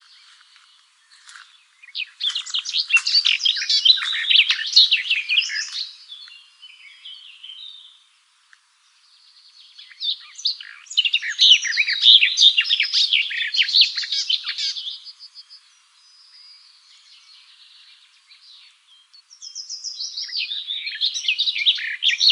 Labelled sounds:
Garden Warbler (Sylvia borin)
- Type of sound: song
- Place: Augsburg, Siebentischwald, (Maglaue), Germany
- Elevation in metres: 500
- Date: 2013-05-18 08:00